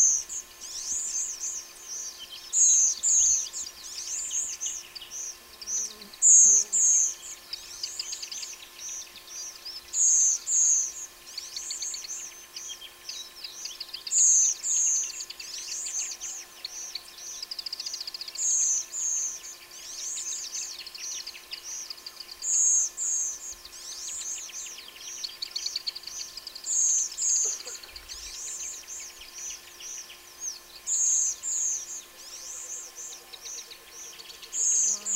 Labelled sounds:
Common Jery (Neomixis tenella)
- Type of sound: song